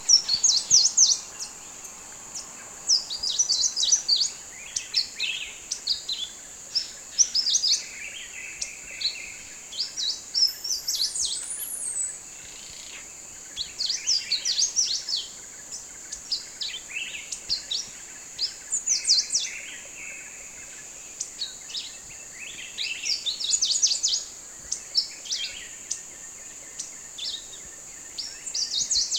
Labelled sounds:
Claudia's Leaf Warbler (Phylloscopus claudiae)
- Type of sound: song
- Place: Kaeng Krachan National Park, KM 7-12, Phetchaburi, Thailand
- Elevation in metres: 340
- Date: 2014-03-15 07:30
- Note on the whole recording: One in small trees next to road, below Ban Krang at km 9 marker